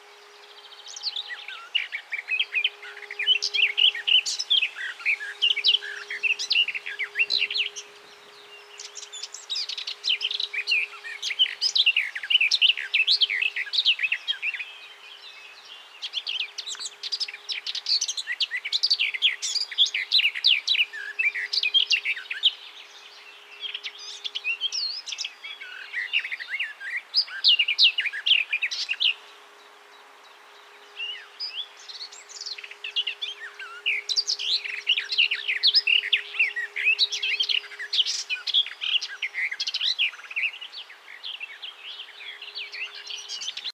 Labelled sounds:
Garden Warbler (Sylvia borin)
- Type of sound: song